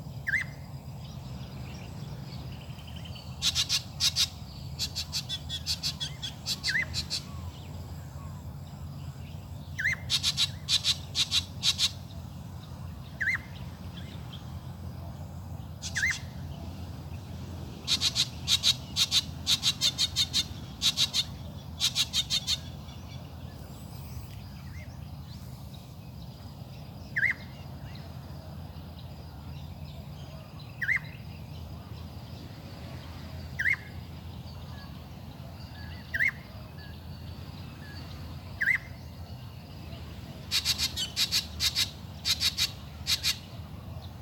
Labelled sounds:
Spangled Drongo (Dicrurus bracteatus)
- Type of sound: song